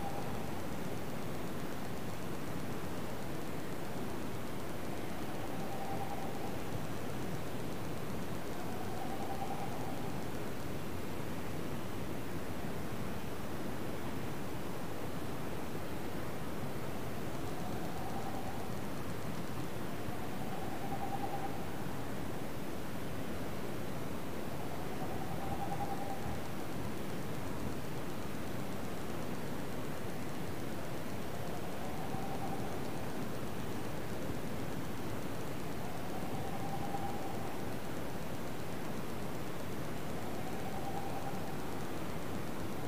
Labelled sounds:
Boreal Owl (Aegolius funereus)
- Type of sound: song